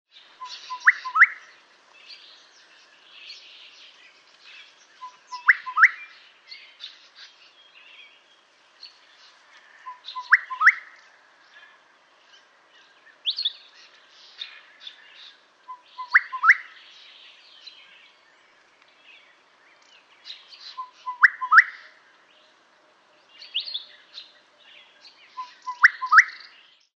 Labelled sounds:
Gorgeous Bushshrike (Telophorus viridis)
- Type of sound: song
- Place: Mkhuze Game Reserve, Kwazulu-Natal, South Africa
- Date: 2014-11-03 14:00